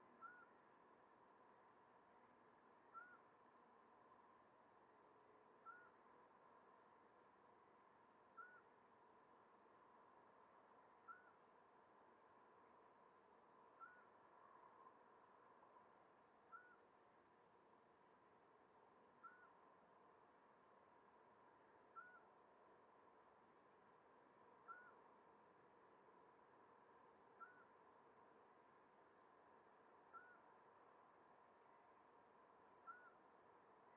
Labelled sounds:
Eurasian Scops Owl (Otus scops)
- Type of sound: song
- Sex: male
- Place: Les Strelitzias (near Nice), Alpes-Maritimes, Provence-Alpes-Côte d'Azur, France
- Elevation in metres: 180
- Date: 2023-04-10 03:30